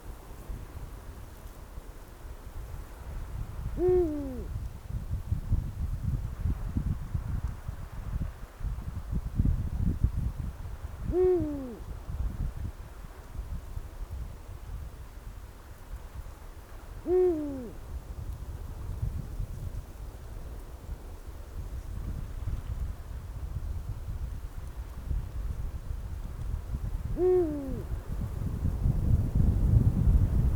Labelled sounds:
Eurasian Eagle-Owl (Bubo bubo)
- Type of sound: song